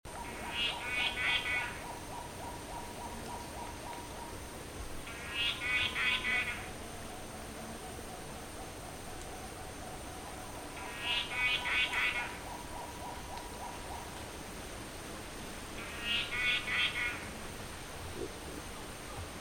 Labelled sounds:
Green-backed Trogon (Trogon viridis)
- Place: PNN Chiribiquete, cunaré- Amú, Colombia
- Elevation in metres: 350
- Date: 2001-01-02